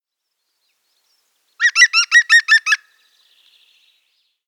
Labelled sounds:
European Green Woodpecker (Picus viridis)
- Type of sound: song
- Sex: male
- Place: Levanger, Nord-Trøndelag, Norway
- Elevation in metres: 150
- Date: 2016-04-12 10:00